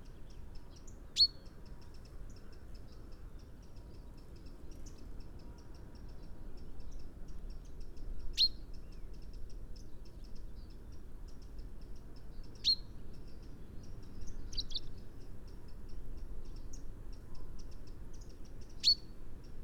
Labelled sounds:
Common Chaffinch (Fringilla coelebs)